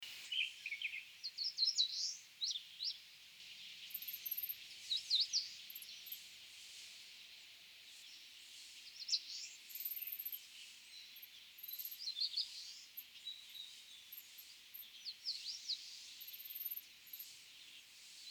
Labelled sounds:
Eastern Crowned Warbler (Phylloscopus coronatus)
- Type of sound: call, song
- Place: Minhang Sports Park, Shanghai, China
- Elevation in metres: 10
- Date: 2021-04-04 07:43